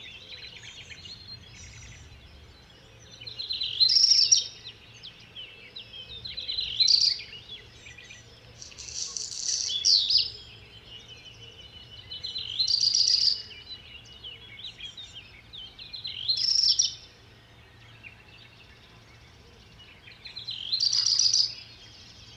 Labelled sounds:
Black Redstart (Phoenicurus ochruros)
- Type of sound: song